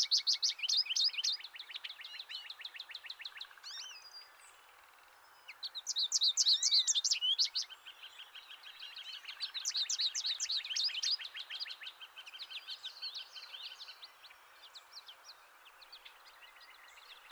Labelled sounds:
American Goldfinch (Spinus tristis)